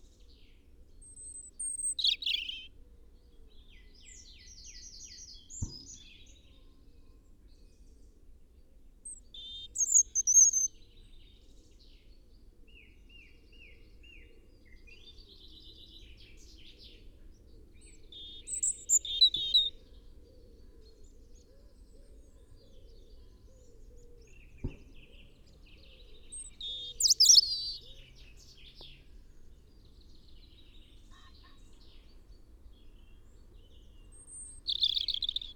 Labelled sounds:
European Robin (Erithacus rubecula)
- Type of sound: song